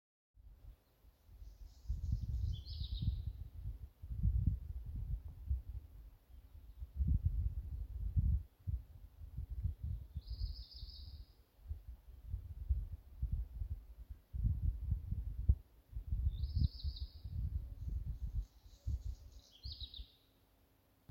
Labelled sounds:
Black Redstart (Phoenicurus ochruros)
- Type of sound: song
- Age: adult
- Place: San Giovanni in Fiore, Provincia di Cosenza, Calabria, Italy
- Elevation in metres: 950
- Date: 2020-05-03 03:53